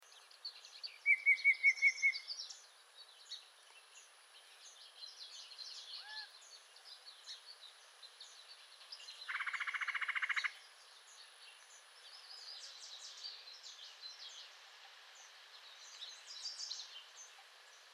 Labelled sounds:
Yellow-breasted Chat (Icteria virens)
- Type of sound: song
- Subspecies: auricollis
- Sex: male
- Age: adult
- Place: San Bernardino National Wildlife Refuge, Cochise County, Arizona, United States
- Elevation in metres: 1100
- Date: 2020-05-31 11:12
- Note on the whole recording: mostly on an exposed perch on top of an 8m hackberry; some wind gusts